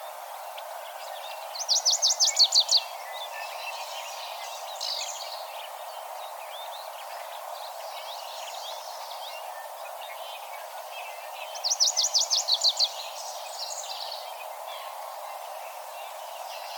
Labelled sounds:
Lazuli Bunting (Passerina amoena)
- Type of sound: song
- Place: Yolo Bypass Wildlife Area, Yolo County, CA, United States
- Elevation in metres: 0
- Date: 2020-05-08 08:30
- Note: warbler-like song